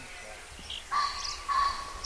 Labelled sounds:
Common Pheasant (Phasianus colchicus)
- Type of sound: call
- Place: Beishan National Forest Park, Haidong, Qinghai, China
- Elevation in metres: 3200
- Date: 2014-07-01 10:00